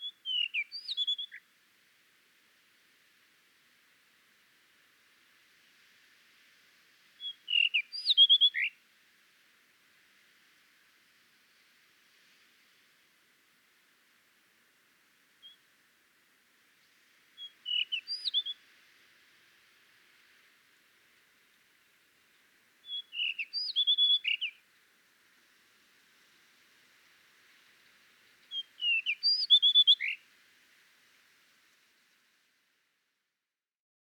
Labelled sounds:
Blue Rock Thrush (Monticola solitarius)
- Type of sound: song